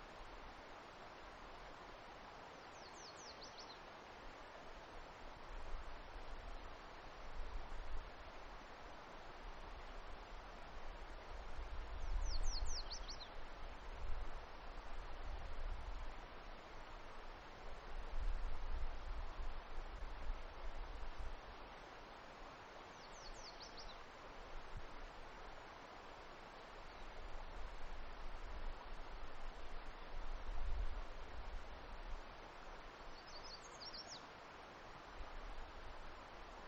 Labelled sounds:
Mangrove Warbler (Setophaga petechia)
- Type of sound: song